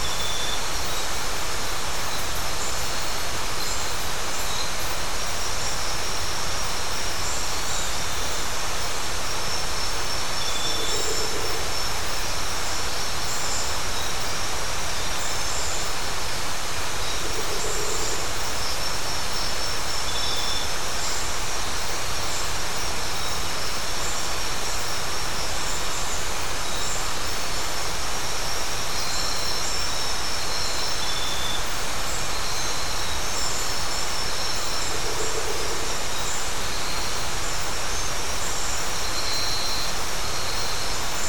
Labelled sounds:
Band-bellied Owl (Pulsatrix melanota)
- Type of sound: song